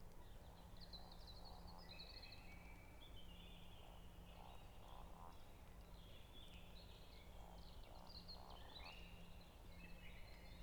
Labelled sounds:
Eurasian Woodcock (Scolopax rusticola)
- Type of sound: song